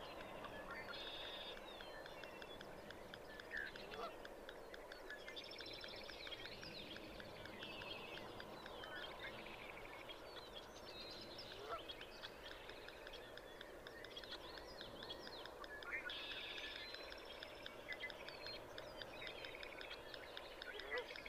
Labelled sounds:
Yellow Rail (Coturnicops noveboracensis)
- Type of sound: song